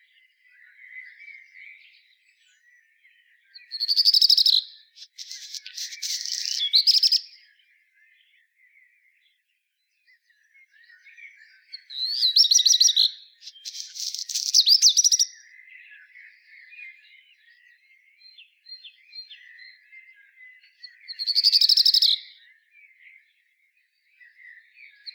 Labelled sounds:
Black Redstart (Phoenicurus ochruros)
- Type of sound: song